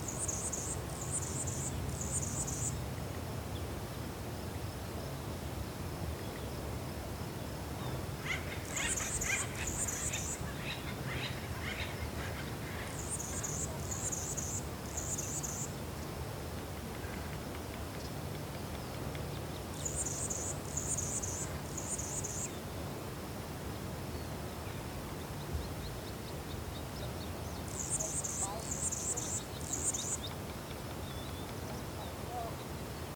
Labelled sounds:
Anna's Hummingbird (Calypte anna)